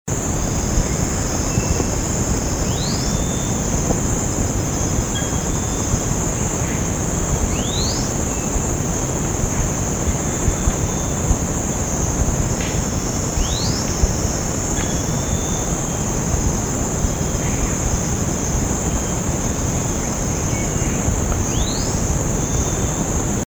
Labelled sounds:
Blue-crowned Manakin (Lepidothrix coronata)
- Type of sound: call
- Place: Sucumbíos: Garzacocha, Ecuador
- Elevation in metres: 190
- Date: 2007-10-06 16:50